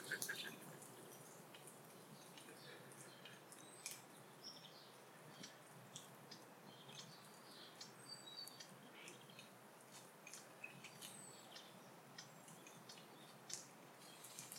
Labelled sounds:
Eurasian Blackcap (Sylvia atricapilla)
- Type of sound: call